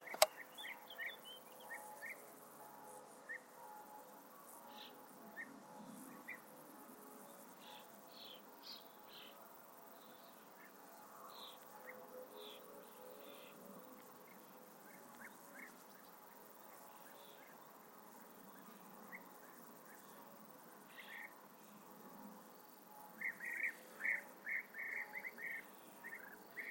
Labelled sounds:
European Bee-eater (Merops apiaster)
- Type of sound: call
- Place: Mainz-Bingen (near Ingelheim am Rhein), Rheinland-Pfalz, Germany
- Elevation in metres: 100
- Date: 2014-07-13 17:00